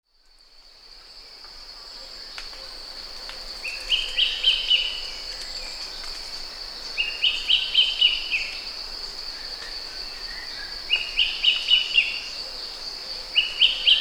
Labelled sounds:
Philippine Hawk-Cuckoo (Hierococcyx pectoralis)
- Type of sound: song
- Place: Hamut, Baliuag, Sierra Madre Mountains, Luzon, Philippines
- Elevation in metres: 1200